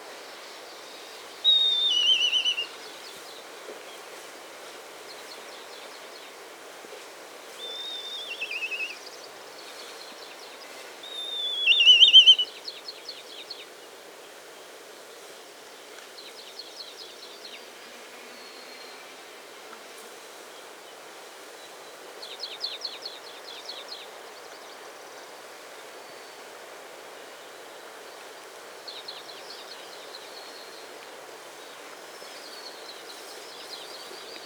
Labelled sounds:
Black Kite (Milvus migrans)
- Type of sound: begging call